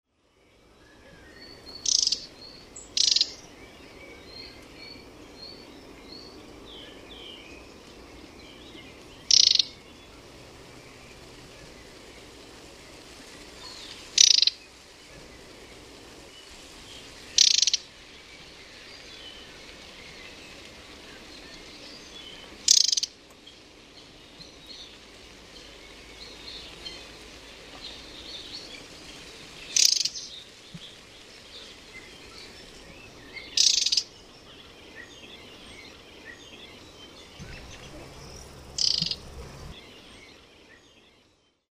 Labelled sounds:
Moltoni's Warbler (Curruca subalpina)
- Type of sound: call
- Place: Salsomaggiore Terme, Provincia di Parma, Emilia-Romagna, Italy
- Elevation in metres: 240
- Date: 2017-05-14 10:55